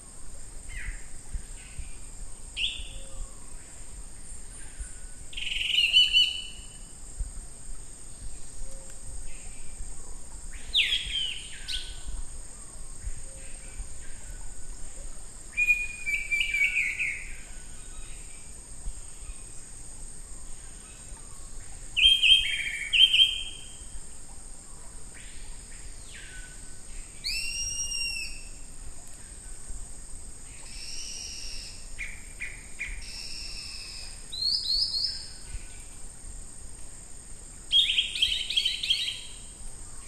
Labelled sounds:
Lawrence's Thrush (Turdus lawrencii)
- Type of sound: song